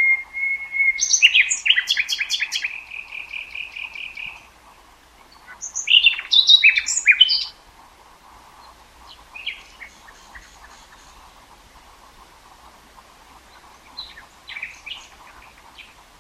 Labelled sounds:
Common Nightingale (Luscinia megarhynchos)
- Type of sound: song